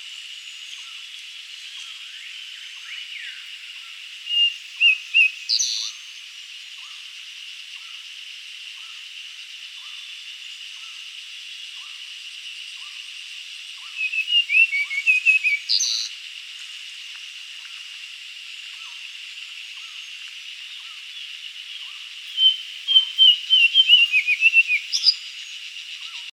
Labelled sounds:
Pale Blue Flycatcher (Cyornis unicolor)
- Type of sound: song